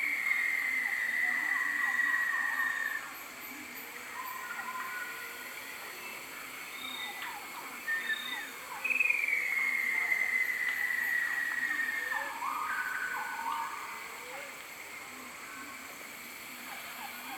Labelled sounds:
Red-breasted Paradise Kingfisher (Tanysiptera nympha)
- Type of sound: song